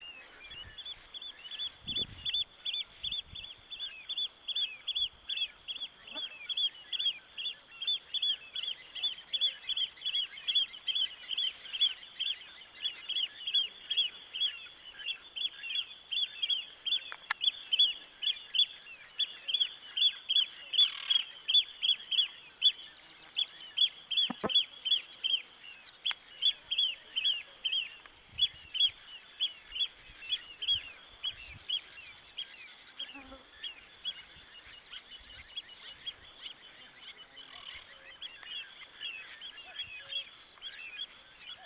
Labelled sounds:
Eurasian Oystercatcher (Haematopus ostralegus)
- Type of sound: alarm call, flight call
- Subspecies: longipes
- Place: Russian Federation Alatyrsky District, Chuvashia, Russian Federation
- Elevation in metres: 80
- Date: 2013-06-08 11:00